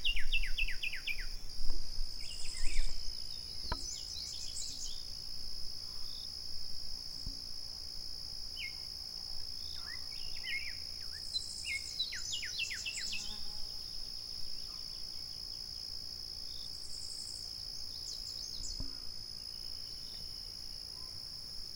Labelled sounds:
Black-striped Sparrow (Arremonops conirostris)
- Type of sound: song